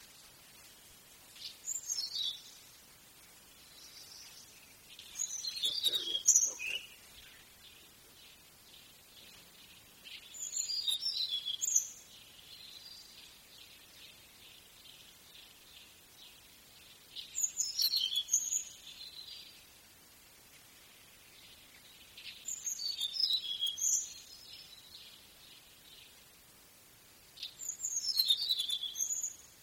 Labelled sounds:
Hill Blue Flycatcher (Cyornis whitei)
- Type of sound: song
- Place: Fraser's Hill, Pahang, Malaysia
- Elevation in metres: 1200
- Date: 2015-03-16 07:30